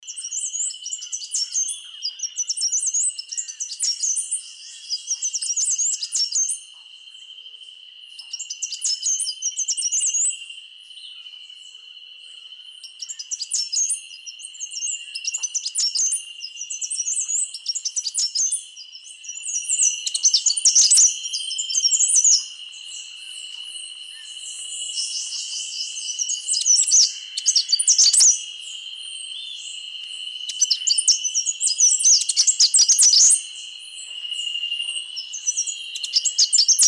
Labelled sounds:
White-lored Warbler (Myiothlypis conspicillata)
- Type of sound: song
- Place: El Dorado Lodge, Santa Marta, Magdalena, Colombia
- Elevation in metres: 1900
- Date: 2019-06-02 05:50